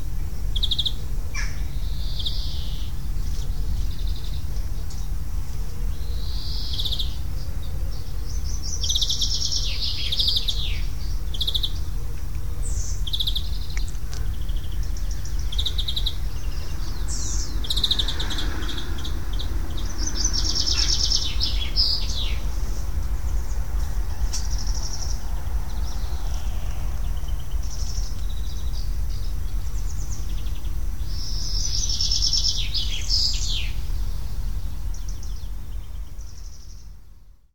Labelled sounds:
Common Chaffinch (Fringilla coelebs)
- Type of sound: song